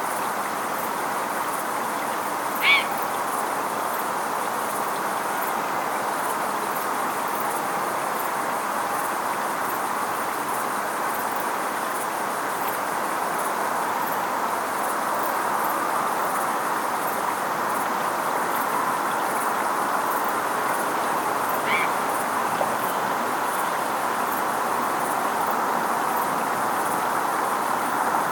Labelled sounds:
Grey Heron (Ardea cinerea)